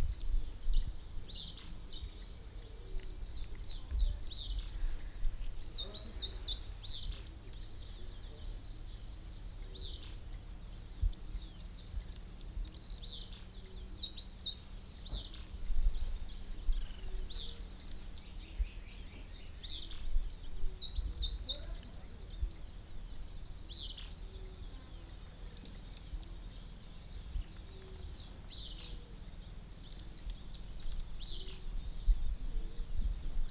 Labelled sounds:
Black-fronted Brushfinch (Atlapetes nigrifrons)